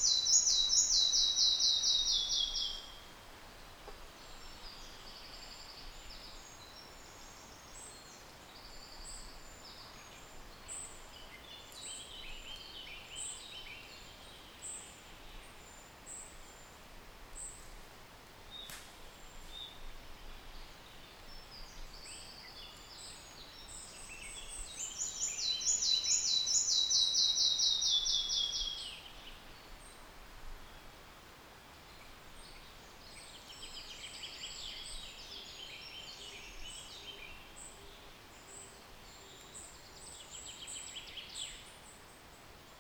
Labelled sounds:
Red-breasted Flycatcher (Ficedula parva)
- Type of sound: song